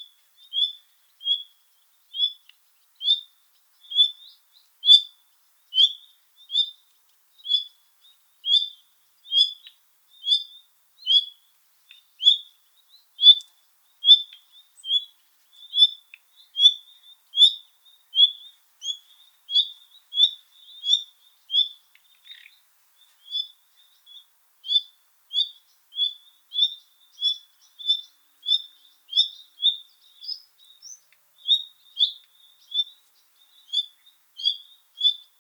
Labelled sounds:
Common Nightingale (Luscinia megarhynchos)
- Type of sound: song